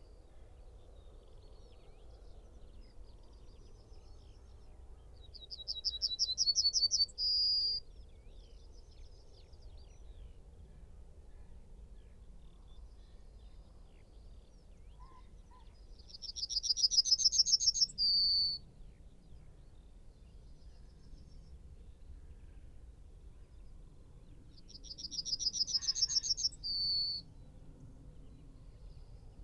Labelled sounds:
Yellowhammer (Emberiza citrinella)
- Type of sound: song